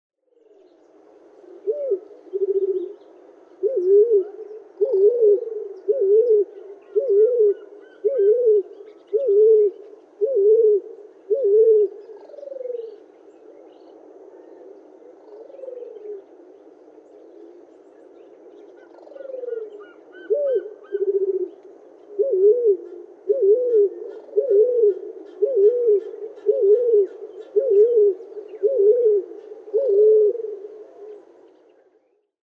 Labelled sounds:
Mourning Collared Dove (Streptopelia decipiens)
- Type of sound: song
- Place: Lake Awassa, Ethiopia
- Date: 2015-12-17 9:00